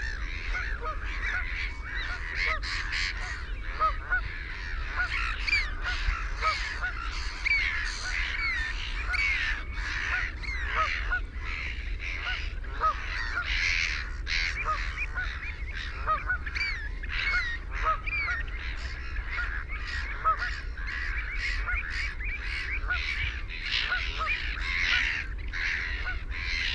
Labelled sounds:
Black-headed Gull (Chroicocephalus ridibundus)
- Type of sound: call